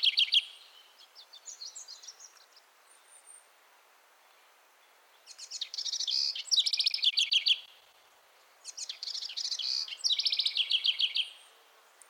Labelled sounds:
House Wren (Troglodytes aedon)
- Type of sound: song